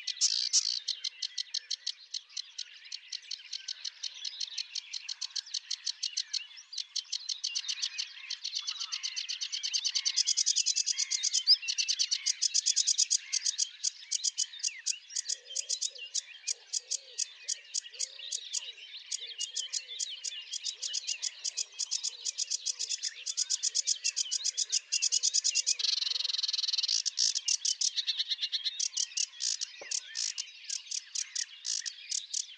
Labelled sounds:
Sedge Warbler (Acrocephalus schoenobaenus)
- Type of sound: song